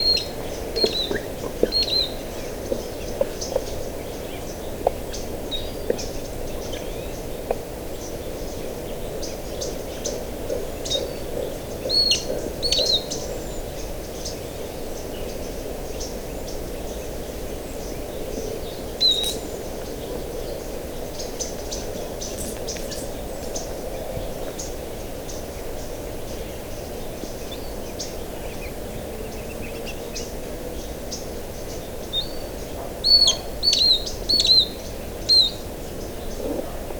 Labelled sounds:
Northern Beardless Tyrannulet (Camptostoma imberbe)
- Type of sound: song
- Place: Botanical Garden UNAM, Mexico
- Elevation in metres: 2300
- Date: 2021-02-09 07:00